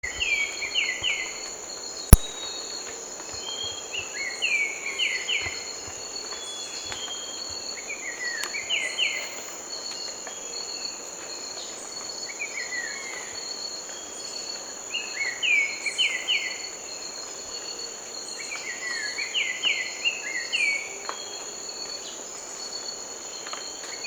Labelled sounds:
Slate-colored Grosbeak (Saltator grossus)
- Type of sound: song
- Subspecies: saturatus
- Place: Playa de Oro, Esmeraldas Province, Ecuador
- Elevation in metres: 160
- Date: 2012-03-23 07:15
- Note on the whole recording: recording not altered. Very characteristic stereotypic song presented from the canopy. Bird not seen. Probably not difficult to ID for someone familiar with the local bird sounds - now ID discussed